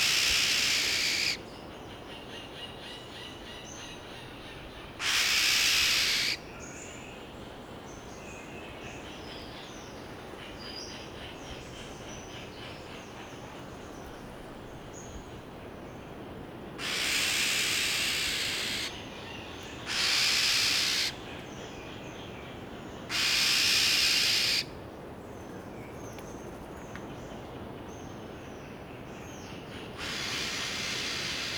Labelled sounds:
Seychelles Magpie-Robin (Copsychus sechellarum)
- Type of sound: call